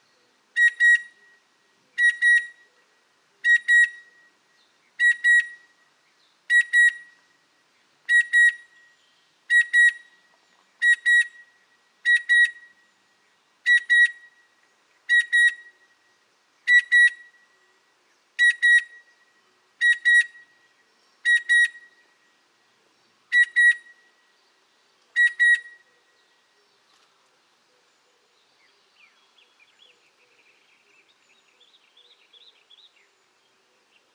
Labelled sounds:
Chestnut-winged Cuckoo (Clamator coromandus)